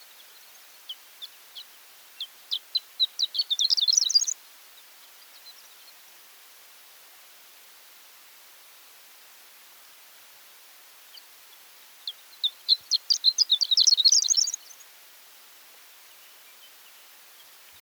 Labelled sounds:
Horned Lark (Eremophila alpestris)
- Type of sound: song